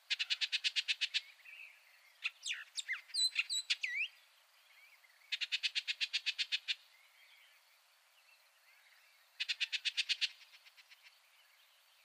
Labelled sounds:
Bullock's Oriole (Icterus bullockii)
- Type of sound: dawn song